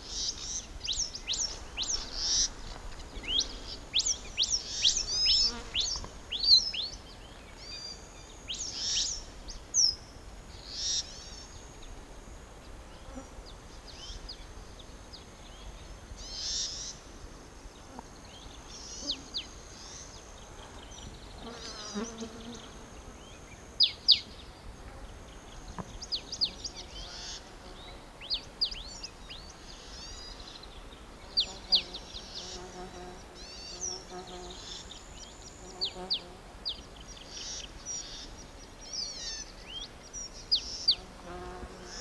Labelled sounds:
Wailing Cisticola (Cisticola lais)
- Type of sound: call